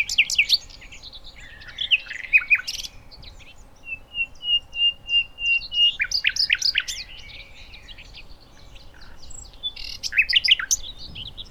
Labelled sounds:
Common Nightingale (Luscinia megarhynchos)
- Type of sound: song